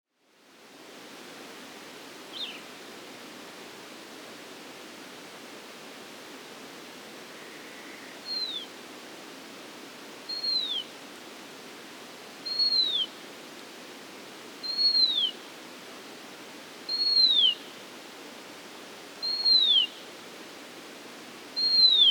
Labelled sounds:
Horsfield's Bronze Cuckoo (Chrysococcyx basalis)
- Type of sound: song
- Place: Paroo Darling National Park, New South Wales, Australia
- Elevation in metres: 120
- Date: 2021-10-02 04:00